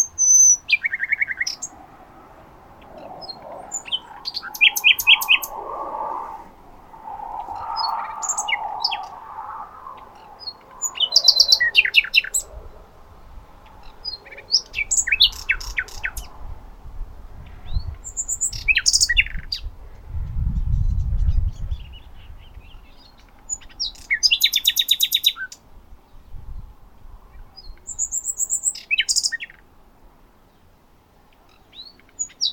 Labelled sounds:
Common Nightingale (Luscinia megarhynchos)
- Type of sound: song